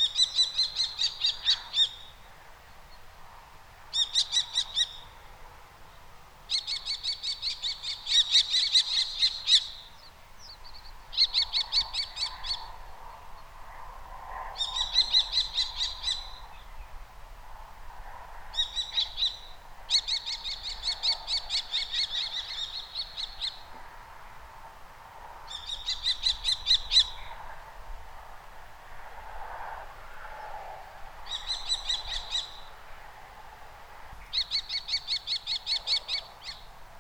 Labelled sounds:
Common Kestrel (Falco tinnunculus)
- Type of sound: alarm call